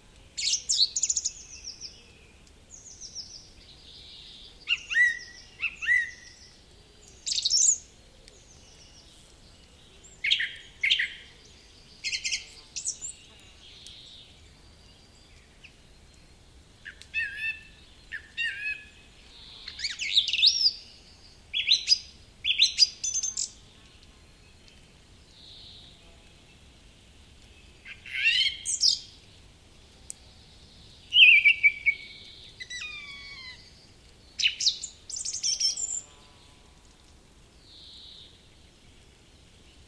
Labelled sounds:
Song Thrush (Turdus philomelos)
- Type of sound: song